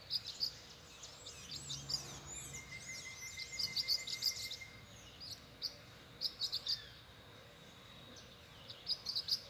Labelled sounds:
Spectacled Parrotlet (Forpus conspicillatus)
- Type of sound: song
- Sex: female
- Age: adult
- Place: Parque de Multicentro, Cali, Valle del Cauca, Colombia
- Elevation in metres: 1000
- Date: 2020-04-03 09:00
- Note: One female perched in a lamppost. Recorded with Samsung A7, original in wav format, not modified